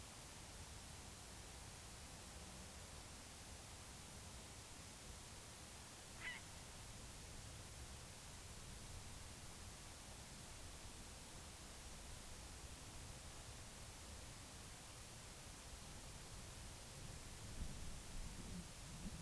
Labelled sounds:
Grey Heron (Ardea cinerea)
- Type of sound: call, flight call, nocturnal flight call
- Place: Vogelbeobachtung Münsingen (near Gutsbezirk Münsingen), Tübingen, Baden-Württemberg, Germany
- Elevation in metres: 800
- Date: 2012-11-25 19:47